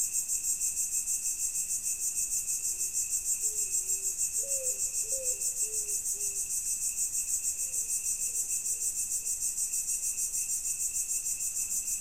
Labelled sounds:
Western Bronze-naped Pigeon (Columba iriditorques)
- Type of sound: song
- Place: Lompole, Bandundu, Mai-Ndombe, Congo (Democratic Republic)
- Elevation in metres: 360
- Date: 2023-01-02